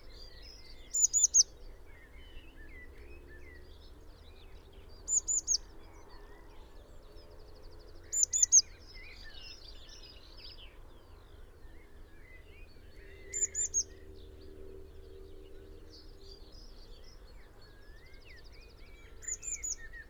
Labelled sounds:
Eurasian Blue Tit (Cyanistes caeruleus)
- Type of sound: call